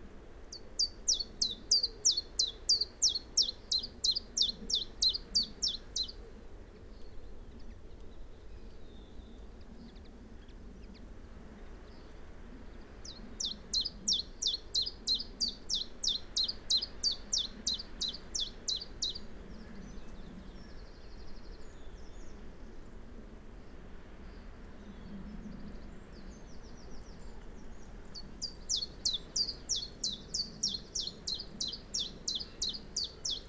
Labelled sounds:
Common Chiffchaff (Phylloscopus collybita)
- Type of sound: song